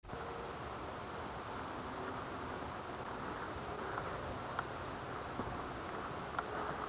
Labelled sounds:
Fawn-breasted Tanager (Pipraeidea melanonota)
- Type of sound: song
- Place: Cerro das Almas - Capão do Leão, Rio Grande do Sul, Brazil
- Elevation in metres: 200
- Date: 2008-10-11 13:46